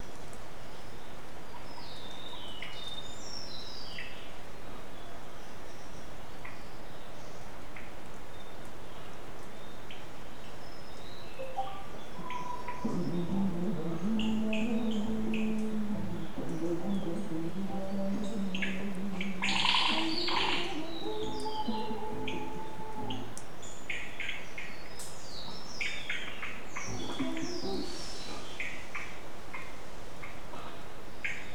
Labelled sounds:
White-bellied Blue Robin (Sholicola albiventris)
- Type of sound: song
- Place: Kodaikanal, Dindigul, Tamil Nadu, India
- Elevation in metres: 2100
- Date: 2019-06-06 12:10